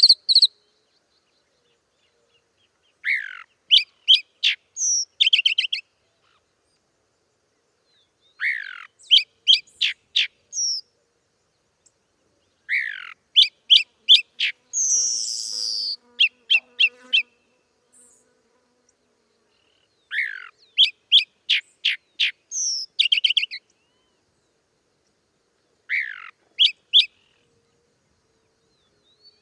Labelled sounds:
Chalk-browed Mockingbird (Mimus saturninus)
- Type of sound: song